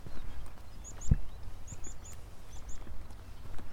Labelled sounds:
Meadow Pipit (Anthus pratensis)
- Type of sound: song
- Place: Alt Camp (near El Pla de Santa Maria), Tarragona, Catalunya, Spain
- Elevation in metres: 320
- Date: 2021-04-01 11:00